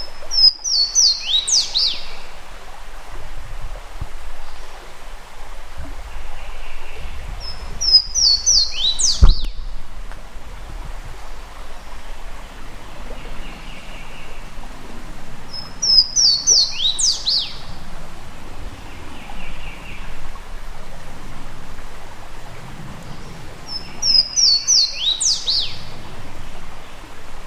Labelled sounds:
Swainson's Warbler (Limnothlypis swainsonii)
- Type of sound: song